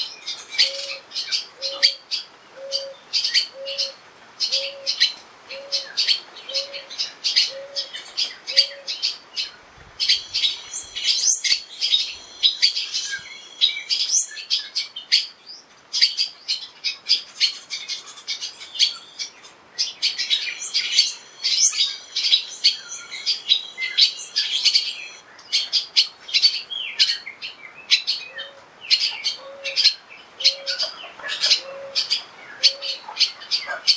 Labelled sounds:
Silver-beaked Tanager (Ramphocelus carbo)
- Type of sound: song